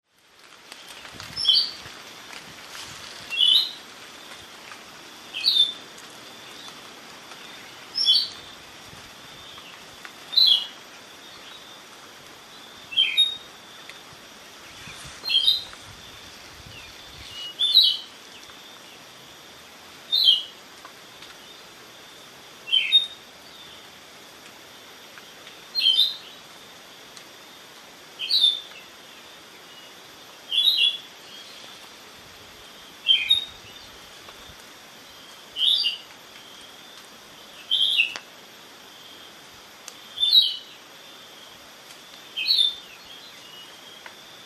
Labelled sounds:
Andean Solitaire (Myadestes ralloides)
- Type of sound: song
- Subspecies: venezuelensis
- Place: Palanda, Zamora Chinchipe, Ecuador
- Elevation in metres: 1300
- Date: 2016-02-23 07:00